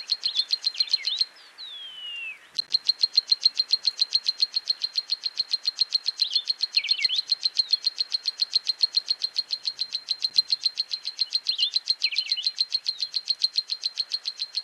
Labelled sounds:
Karoo Prinia (Prinia maculosa)
- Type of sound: song